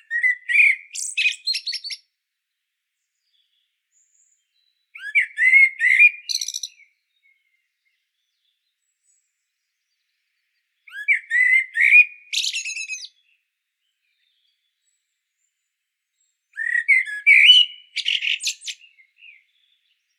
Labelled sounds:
Common Blackbird (Turdus merula)
- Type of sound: song